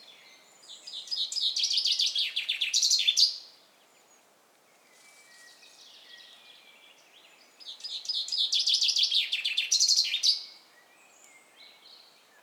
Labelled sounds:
Common Chaffinch (Fringilla coelebs)